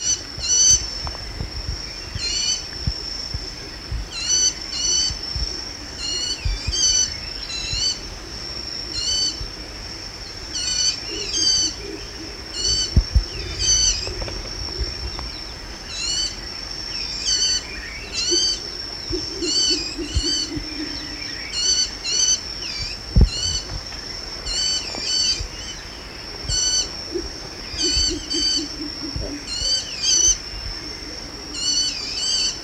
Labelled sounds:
Silvereye (Zosterops lateralis)
- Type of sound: call
- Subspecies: flaviceps
- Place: Mt Des Voeux Rd., Taveuni, Fiji
- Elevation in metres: 200
- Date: 2009-07-20 7:20